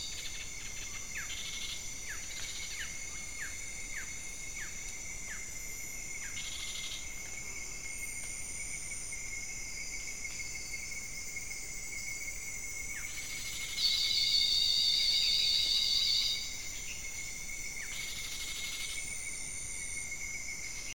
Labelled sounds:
Icterine Greenbul (Phyllastrephus icterinus)
- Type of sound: call
- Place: Lompole, Bandundu, Mai-Ndombe, Congo (Democratic Republic)
- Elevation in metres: 360
- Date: 2023-02-15